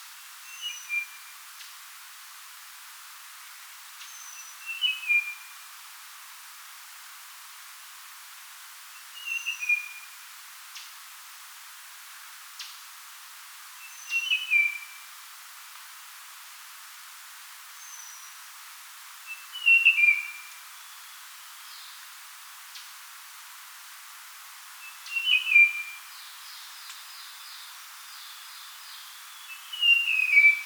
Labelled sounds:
Olive-flanked Ground Robin (Cossypha anomala)
- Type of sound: song
- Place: Dibililo camp, Mafwemiro forest, Mpwapwa, Dodoma Region, Tanzania
- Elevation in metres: 1972
- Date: 2019-06-10 07:27